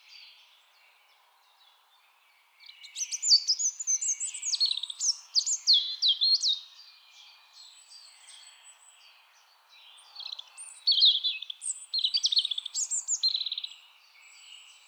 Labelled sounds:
European Robin (Erithacus rubecula)
- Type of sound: song